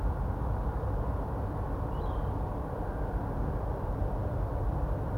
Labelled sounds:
Water Rail (Rallus aquaticus)
- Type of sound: nocturnal flight call
- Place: Bodegraven, Bodegraven-Reeuwijk, Zuid-Holland, Netherlands
- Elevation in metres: 0
- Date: 2020-03-17 2:26